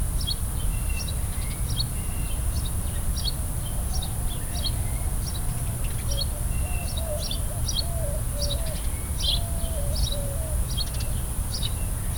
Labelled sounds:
House Sparrow (Passer domesticus)
- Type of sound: song